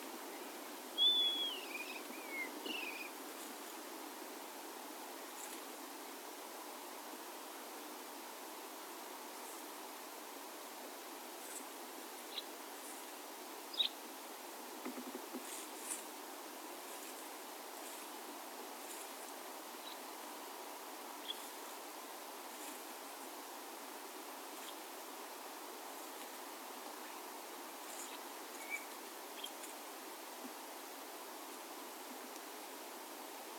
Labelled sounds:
Common Starling (Sturnus vulgaris)